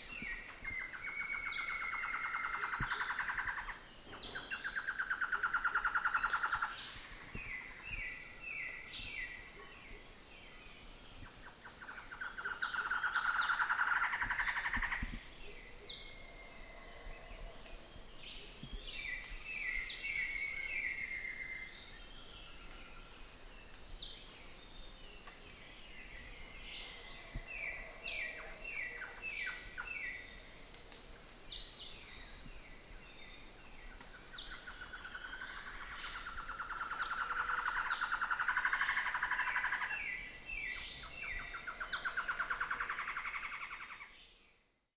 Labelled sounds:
Black-headed Trogon (Trogon melanocephalus)
- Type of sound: song